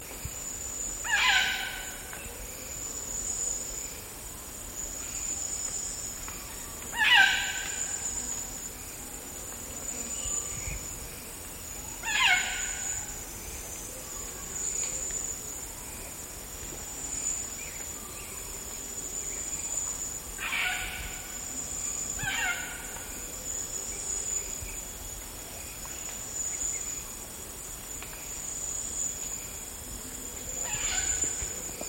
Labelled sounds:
Sulphur-crested Cockatoo (Cacatua galerita)
- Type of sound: song
- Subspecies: triton
- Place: Tangguh, West Papua, Indonesia
- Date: 2002-03-28 17:37